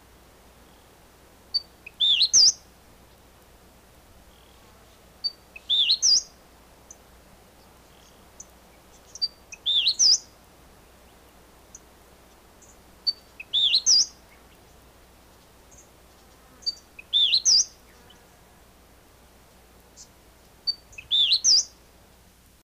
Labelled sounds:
Eastern Bristlebird (Dasyornis brachypterus)